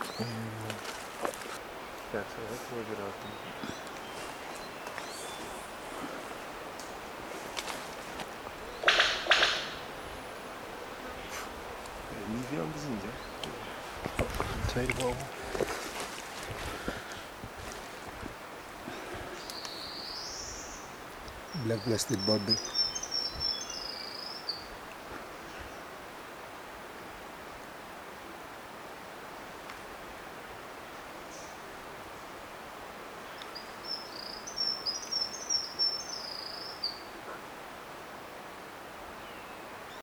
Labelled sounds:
Garnet Robin (Eugerygone rubra)
- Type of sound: song